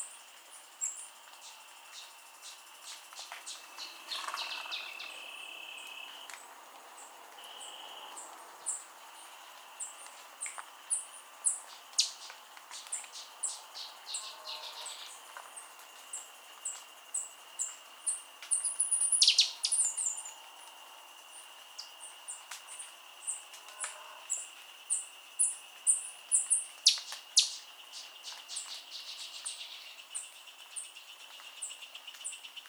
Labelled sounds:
Common Bush Tanager (Chlorospingus flavopectus)
- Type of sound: song